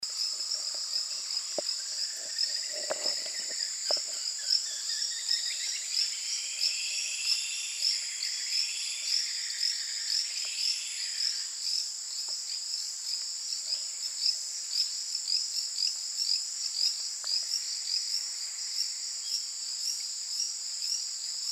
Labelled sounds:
Purus Jacamar (Galbalcyrhynchus purusianus)
- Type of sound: song
- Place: Reserva Amazonica Lodge, Madre de Dios, Peru
- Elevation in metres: 200
- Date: 2013-12-04 09:30
- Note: Response to playback by a pair (?) perched about 7m up in a Mauritia palm swamp